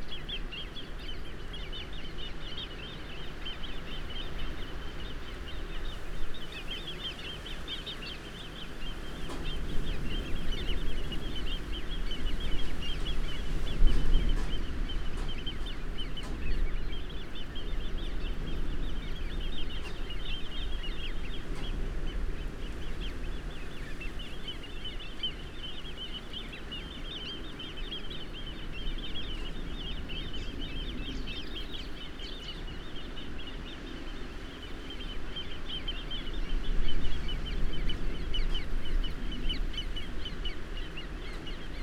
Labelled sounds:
Great Crested Grebe (Podiceps cristatus)
- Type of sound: call